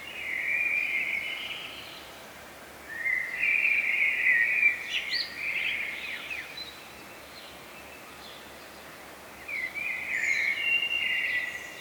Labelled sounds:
Common Blackbird (Turdus merula)
- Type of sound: song